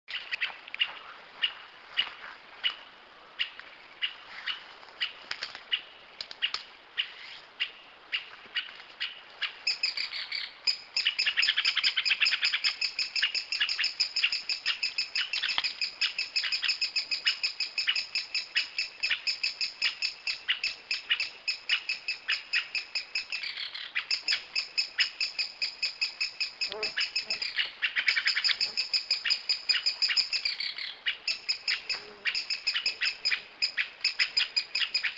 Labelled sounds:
American Three-toed Woodpecker (Picoides dorsalis)
- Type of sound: call
- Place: Prince George, British Columbia, Canada
- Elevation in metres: 700
- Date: 2009-06-27 11:00
- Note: Agitation calls from adults at nest